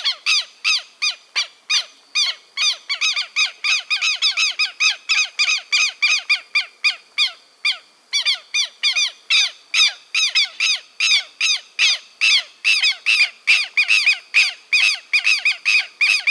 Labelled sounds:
Southern Lapwing (Vanellus chilensis)
- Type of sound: call